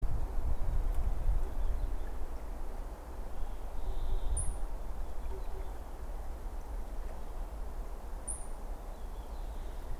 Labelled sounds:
Oriental Cuckoo (Cuculus optatus)
- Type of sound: song
- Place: Noyabrsk, Gorod Noyabr'sk, Yamalo-Nenetskiy, Russian Federation
- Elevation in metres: 100
- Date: 2018-06-03 13:30